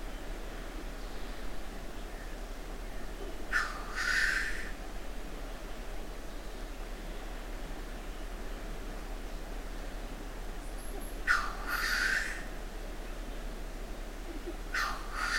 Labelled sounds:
Black Grouse (Lyrurus tetrix)